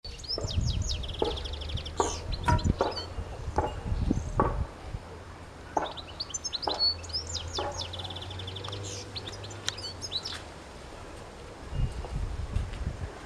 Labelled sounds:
European Goldfinch (Carduelis carduelis)
- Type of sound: song
- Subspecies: carduelis
- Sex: male
- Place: Toky, Pidvolochys'kyi district, Ternopil's'ka oblast, Ukraine
- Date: 2013-07-20